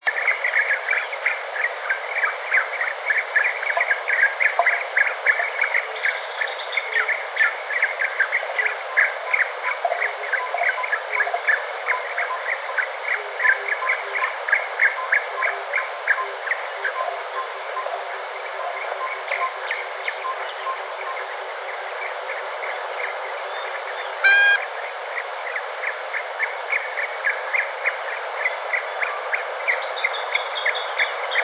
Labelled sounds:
Grey-backed Camaroptera (Camaroptera brevicaudata)
- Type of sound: call
- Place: Nyeri, Kenya
- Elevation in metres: 1800
- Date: 2016-01-05 14:00
- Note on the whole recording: This recording was obtained at the Dedan Kimathi University of Technology conservancy using an automatic recorder programmed to obtain one minute recordings at five minute intervals. The recordings are part of a longer term monitoring project. The unknown species can be heard at 0:24 and again starting at 0:38 The recording was filtered using a high pass filter with a cutoff of 500Hz